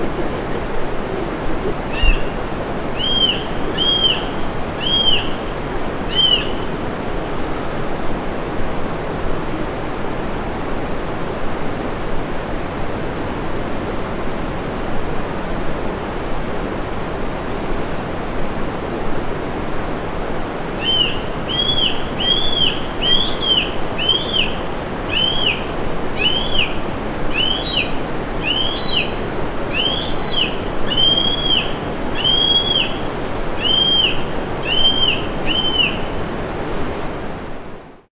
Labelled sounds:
Black-and-chestnut Eagle (Spizaetus isidori)
- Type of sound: call?